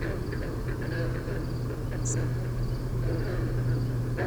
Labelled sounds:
Indigo Bunting (Passerina cyanea)
- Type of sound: nocturnal flight call
- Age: adult
- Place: Township Of Cavan Monaghan (near Millbrook), Peterborough County, Ontario, Canada
- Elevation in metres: 260
- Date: 2023-06-03 00:00
- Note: 100 ms, 17 ms between peaks